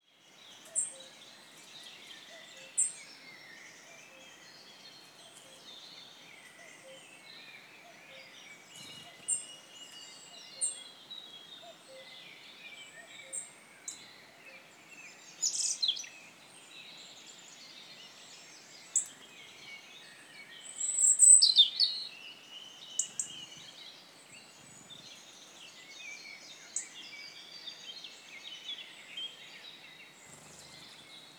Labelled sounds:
European Robin (Erithacus rubecula)
- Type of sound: call, song
- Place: Montfort-sur-Boulzane, Aude, Occitanie, France
- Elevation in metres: 1300
- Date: 2021-05-08 21:00